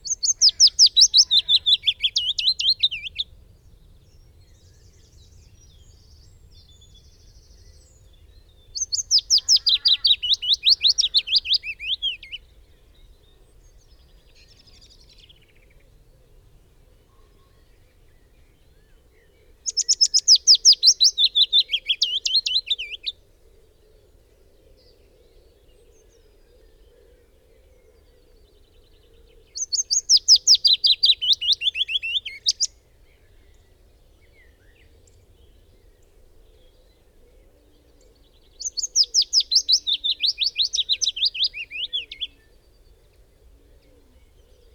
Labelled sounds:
Willow Warbler (Phylloscopus trochilus)
- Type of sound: song